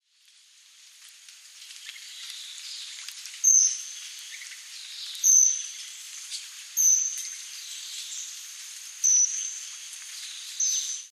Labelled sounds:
Blue-eared Kingfisher (Alcedo meninting)
- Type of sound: flight call
- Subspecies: meninting
- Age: adult
- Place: Bukit Batok Nature Park, Singapore
- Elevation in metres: 80
- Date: 2010-08-29 08:00